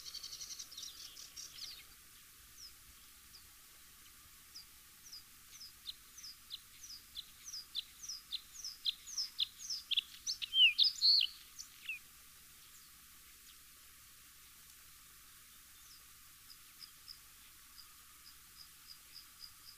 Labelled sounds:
Bluethroat (Luscinia svecica)
- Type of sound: song